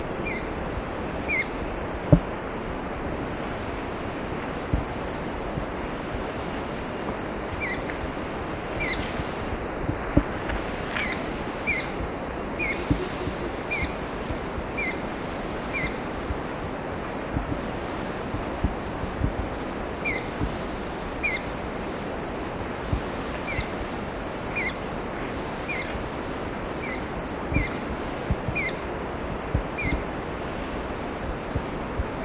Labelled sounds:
Shikra (Accipiter badius)
- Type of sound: call
- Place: Cát Tiên National Park, Vietnam
- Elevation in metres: 130
- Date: 2000-04-21